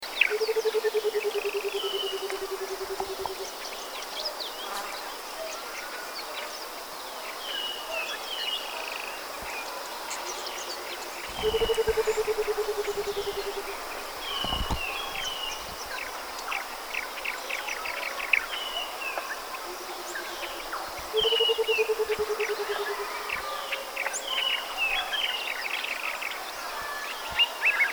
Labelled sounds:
Burchell's Coucal (Centropus burchellii)
- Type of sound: song
- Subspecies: fasciipygialis
- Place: Malawi - Luwawa Forest Lodge area, Mzimba, Northern Region, Malawi
- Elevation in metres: 1600
- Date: 2015-11-28 10:26